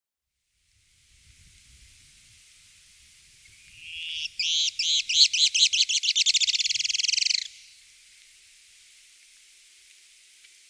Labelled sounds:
Junin Canastero (Asthenes virgata)
- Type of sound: song
- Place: Marcapomacocha, Lima, Peru
- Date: 2008-08-09 11:00
- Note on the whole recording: ID certainty 100%. (Archiv. tape 539 side A track 106 seq. A)